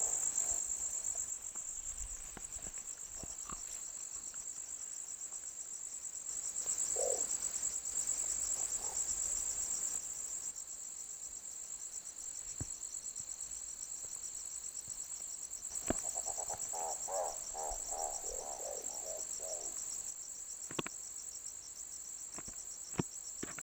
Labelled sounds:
Chaco Owl (Strix chacoensis)
- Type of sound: call